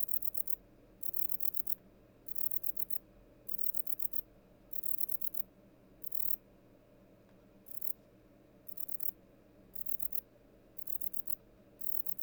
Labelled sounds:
Bicolorana bicolor
- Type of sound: calling song